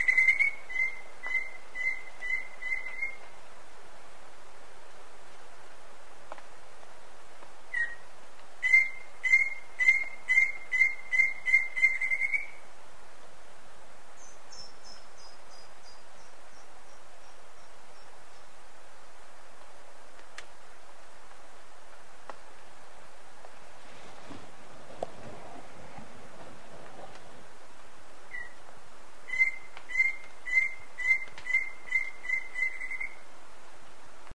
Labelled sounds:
Chestnut-naped Antpitta (Grallaria nuchalis)